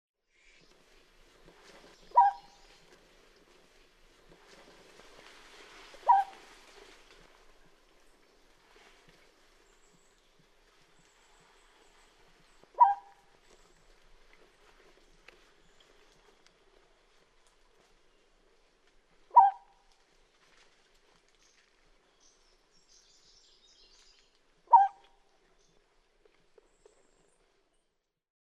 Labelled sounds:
Rufous-headed Ground Roller (Atelornis crossleyi)
- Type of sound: song
- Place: Ranomafana National Park, Fianarantsoa, Madagascar
- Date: 2012-10-21 09:00